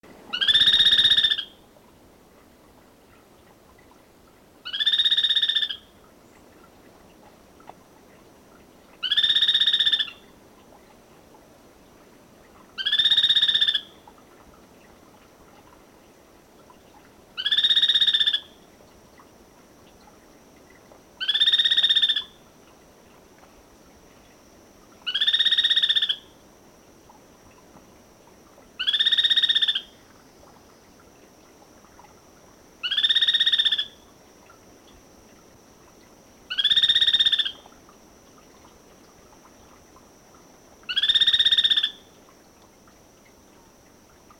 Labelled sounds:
Spillmann's Tapaculo (Scytalopus spillmanni)
- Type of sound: song
- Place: Huila, San Agustín, Reserva Los Yalcones, El Palmar. Interfluvio Quebrada El Palmar - Rio Balseros, Colombia
- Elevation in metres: 2500
- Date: 2005-08-14 11:30